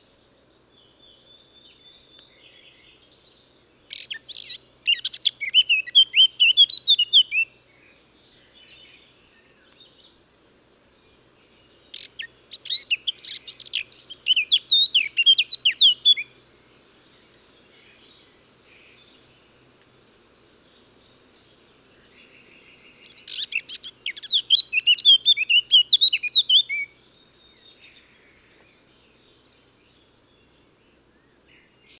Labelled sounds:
Eurasian Blackcap (Sylvia atricapilla)
- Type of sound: song